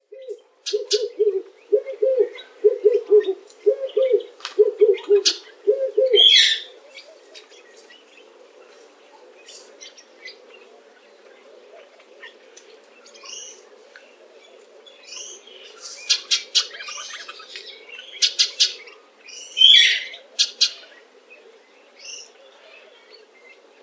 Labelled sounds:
Amethyst Sunbird (Chalcomitra amethystina)
- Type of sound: call
- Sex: male
- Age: adult
- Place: City of Matlosana (near Klerksdorp), Southern DC, North West, South Africa
- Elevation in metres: 1300
- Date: 2021-06-20 14:30
- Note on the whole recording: At wild dagga in the garden